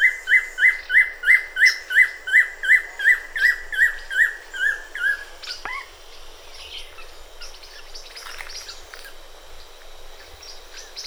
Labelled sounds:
Buff-throated Woodcreeper (Xiphorhynchus guttatus)
- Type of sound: canto